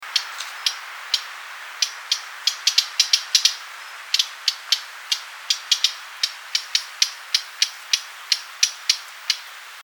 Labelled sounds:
Malagasy Brush Warbler (Nesillas typica)
- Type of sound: call
- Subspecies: obscura
- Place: Montagne d'Ambre National Park, Madagascar
- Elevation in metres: 1100
- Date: 2012-10-14